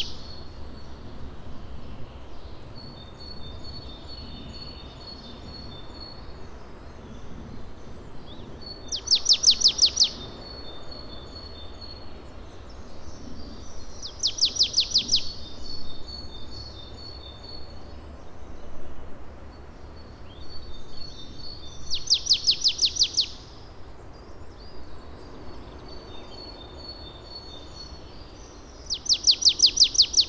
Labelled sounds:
Marsh Tit (Poecile palustris)
- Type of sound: song